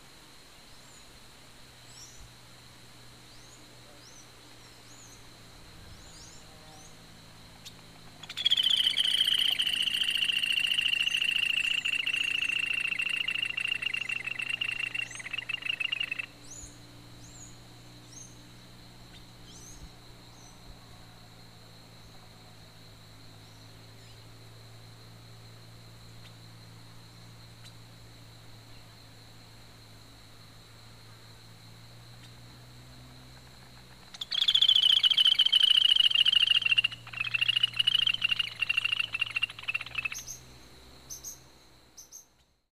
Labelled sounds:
Krattrikse (Laterallus viridis)
- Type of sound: song